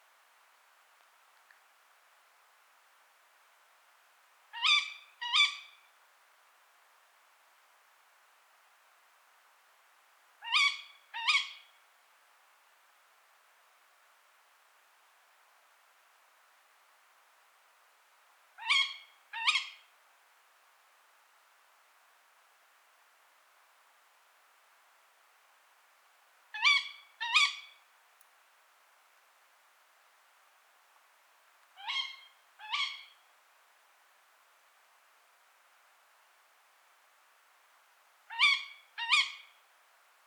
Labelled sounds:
Tawny Owl (Strix aluco)